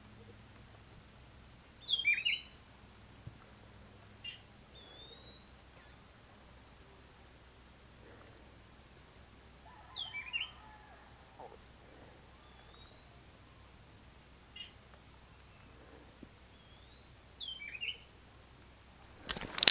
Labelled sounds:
Grey-breasted Wood Wren (Henicorhina leucophrys)
- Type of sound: song